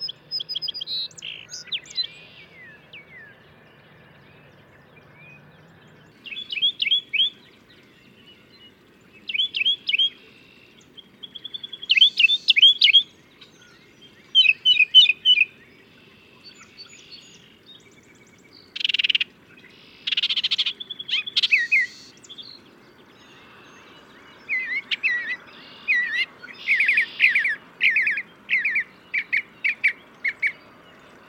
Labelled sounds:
Northern Mockingbird (Mimus polyglottos)